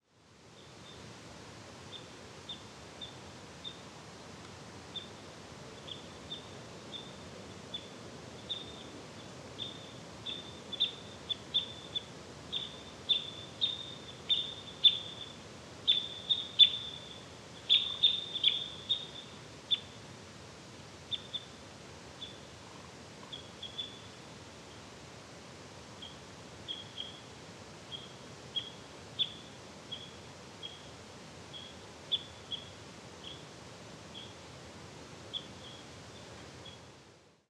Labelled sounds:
Parrot Crossbill (Loxia pytyopsittacus)
- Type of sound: flight call
- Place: Degersjön, Umeå Municipality, Västerbottens län, Sweden
- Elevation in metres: 50
- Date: 2024-03-08 09:00
- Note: SNR 39dB (ISO/ITU), Call type N21